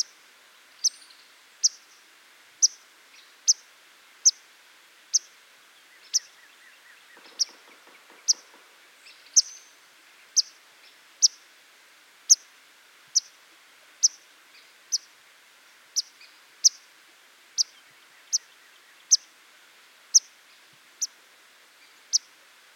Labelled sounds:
Swamp Sparrow (Melospiza georgiana)
- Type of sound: call